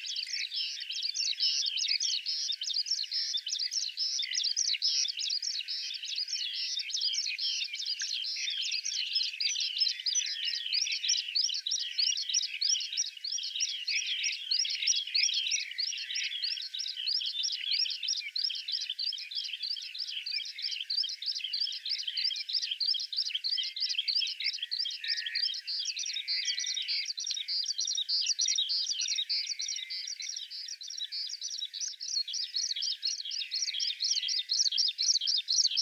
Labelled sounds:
Oriental Skylark (Alauda gulgula)
- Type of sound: song